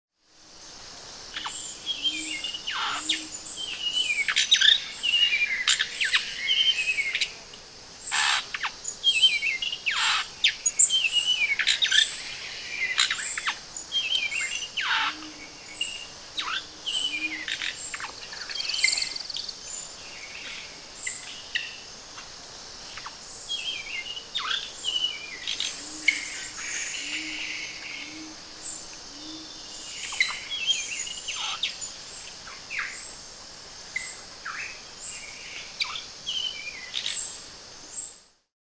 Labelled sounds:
Banggai Jungle Flycatcher (Cyornis pelingensis)
- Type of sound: song
- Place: Kokolomboi, Peleng - above village, Indonesia
- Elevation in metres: 900
- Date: 2019-12-30 08:00
- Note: Extremely quiet whisper song heard only once from this species